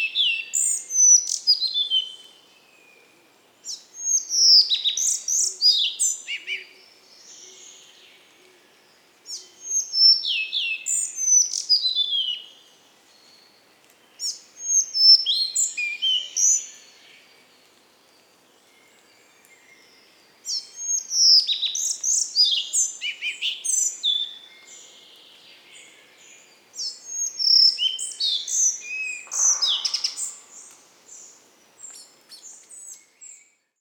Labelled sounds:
Collared Flycatcher (Ficedula albicollis)
- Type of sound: song